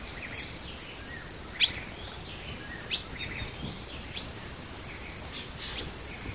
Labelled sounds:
Ultramarine Grosbeak (Cyanoloxia brissonii)
- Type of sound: call
- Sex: female
- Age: adult
- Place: Altamiro de Moura Pacheco State Park, Goianápolis, Goiás, Brazil
- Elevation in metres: 800
- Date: 2022-05-12 16:30